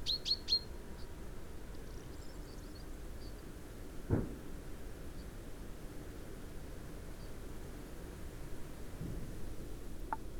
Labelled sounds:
Common Chaffinch (Fringilla coelebs)
- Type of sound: call